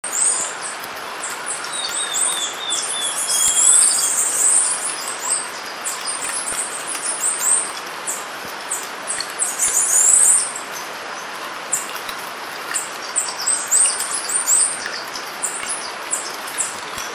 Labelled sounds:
Brown Tanager (Orchesticus abeillei)
- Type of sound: song
- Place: PE Intervales, Ribeirao Grande, São Paulo, Brazil
- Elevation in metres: 950
- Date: 2018-09-13 9:02